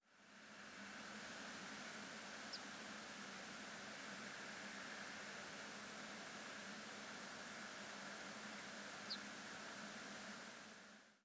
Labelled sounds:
Yellowhammer (Emberiza citrinella)
- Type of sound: flight call, nocturnal flight call
- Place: Tychy Hetmańska (near Tychy), Tychy, śląskie, Poland
- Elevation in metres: 260
- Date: 2019-10-31 03:00